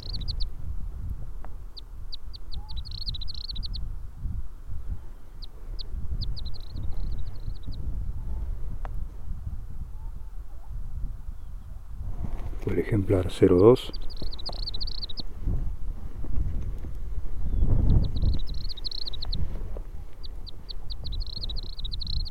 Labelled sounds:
Buff-winged Cinclodes (Cinclodes fuscus)
- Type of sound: song